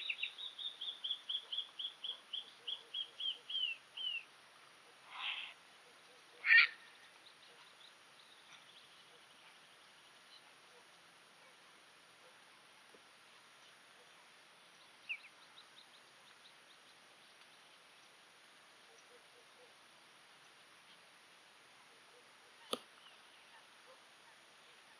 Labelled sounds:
Western Rock Nuthatch (Sitta neumayer)